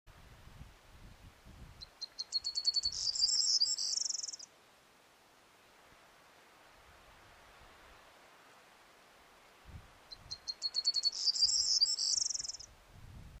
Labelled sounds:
Corn Bunting (Emberiza calandra)
- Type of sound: song
- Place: ruta del agua, guillena, sevilla, andalucía, Spain
- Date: 2015-06-03